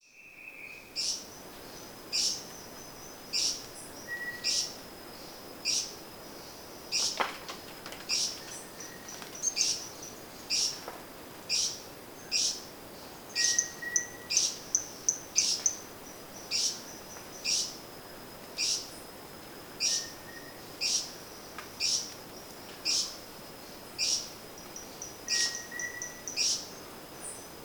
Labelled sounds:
White-whiskered Hermit (Phaethornis yaruqui)
- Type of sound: song, lek
- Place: Reserva Natural río Ñambí, Vereda el Barro, Altaquer, Barbacoas, Nariño., Colombia
- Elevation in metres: 1150
- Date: 2014-01-27 08:24